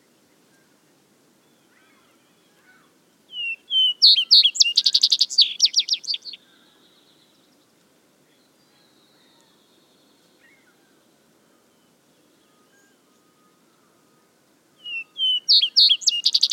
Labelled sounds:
Vesper Sparrow (Pooecetes gramineus)
- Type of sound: song